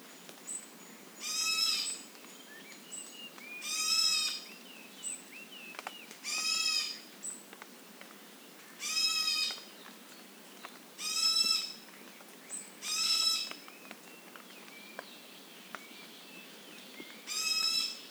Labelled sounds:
Black Bulbul (Hypsipetes leucocephalus)
- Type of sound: call